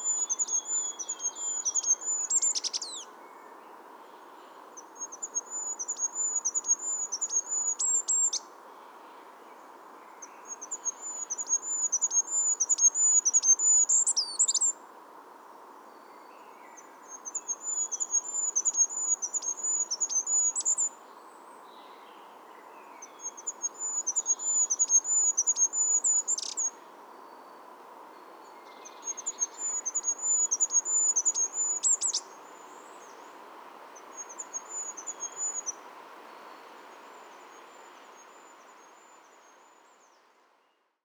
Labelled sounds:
Goldcrest (Regulus regulus)
- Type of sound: song